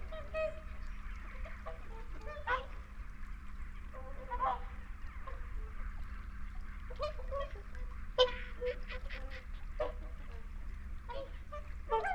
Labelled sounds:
Whooper Swan (Cygnus cygnus)